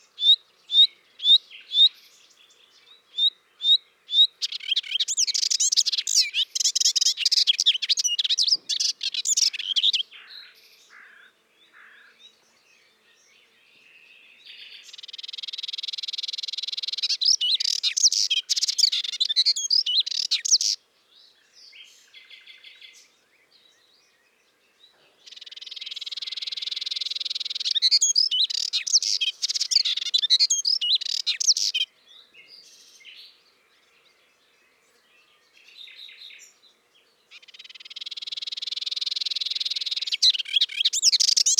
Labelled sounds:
Melodious Warbler (Hippolais polyglotta)
- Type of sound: song